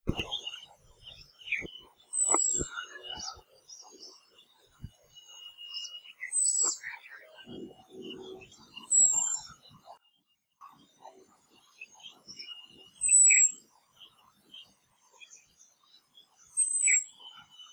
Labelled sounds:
Brown-breasted Flycatcher (Muscicapa muttui)
- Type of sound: call
- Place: Nagpur, Nagpur, Maharashtra, India
- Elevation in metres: 300
- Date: 2013-09-22 07:30